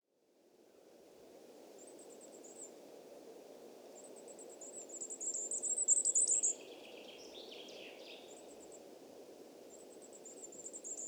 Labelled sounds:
Goldcrest (Regulus regulus)
- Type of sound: song
- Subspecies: ellenthalerae
- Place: Isla de la Palma (near Barrial de Arriba), Santa Cruz de Tenerife, Canarias, Spain
- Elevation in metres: 1300
- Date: 2024-04-27 12:30